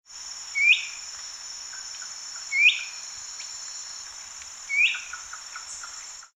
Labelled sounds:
Slender-footed Tyrannulet (Zimmerius gracilipes)